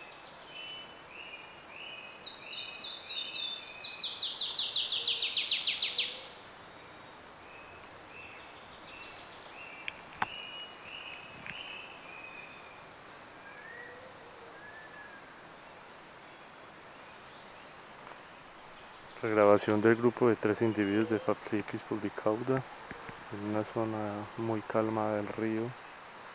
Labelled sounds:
Buff-rumped Warbler (Myiothlypis fulvicauda)
- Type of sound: song